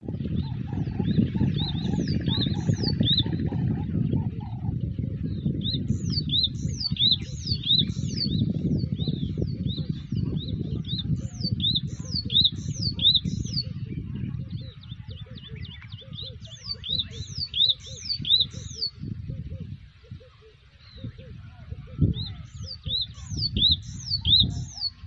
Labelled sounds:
Golden-breasted Bunting (Emberiza flaviventris)
- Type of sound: song
- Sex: male
- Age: adult
- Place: Mandegee farm, oloitoktok, Kenya
- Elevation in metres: 1500
- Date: 2020-12-31 16:21